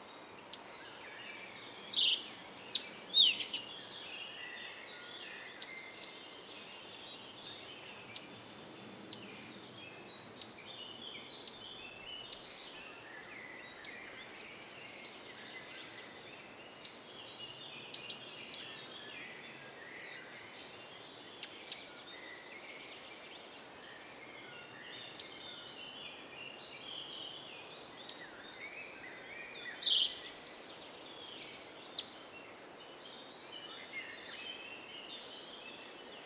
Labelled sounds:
Collared Flycatcher (Ficedula albicollis)
- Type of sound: song